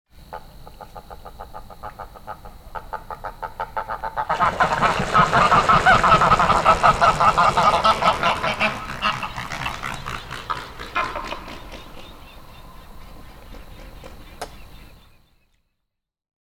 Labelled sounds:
Greylag Goose (Anser anser)
- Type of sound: call
- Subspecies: anser
- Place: Gmina Rzepin (near Rzepin), słubicki, lubuskie, Poland
- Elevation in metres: 50
- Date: 2021-04-20 06:00